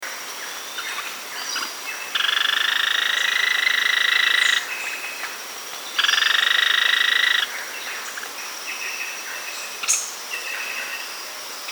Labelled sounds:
Yellow Tyrannulet (Capsiempis flaveola)
- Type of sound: call
- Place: Parque Estadual Lago Azul, Campo Mourao, Paraná, Brazil
- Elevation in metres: 700
- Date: 2013-06-22 16:30